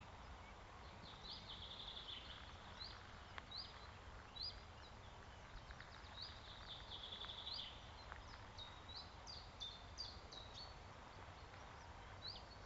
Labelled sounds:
Common Chiffchaff (Phylloscopus collybita)
- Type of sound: call, song
- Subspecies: abietinus
- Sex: female
- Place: Zvenigovsky District, Mari El Republic, Russian Federation
- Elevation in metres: 60
- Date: 2013-05-09 09:00
- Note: very rare attempt to sing the female